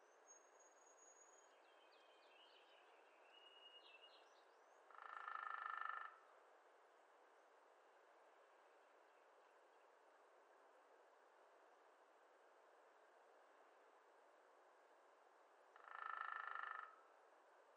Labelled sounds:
Hairy Woodpecker (Leuconotopicus villosus)
- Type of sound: drumming